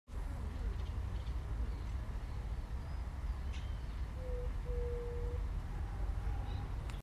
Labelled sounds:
White-tipped Dove (Leptotila verreauxi)
- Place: Buenos Aires, Comuna 15, Buenos Aires, Argentina
- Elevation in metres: 20
- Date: 2023-07-27 13:48
- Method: in the hand